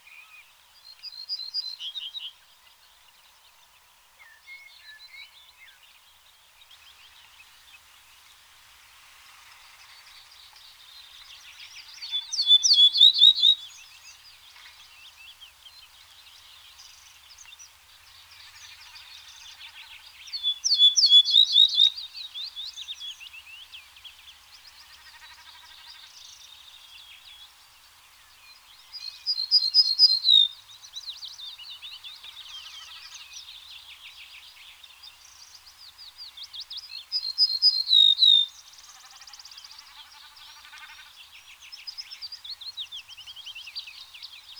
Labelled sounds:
Ortolan Bunting (Emberiza hortulana)
- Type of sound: song